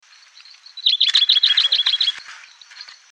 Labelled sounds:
Grey Emutail (Bradypterus seebohmi)
- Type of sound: call
- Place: Ranomafana National Park, Madagascar
- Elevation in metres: 1100
- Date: 2010-11-14 9:26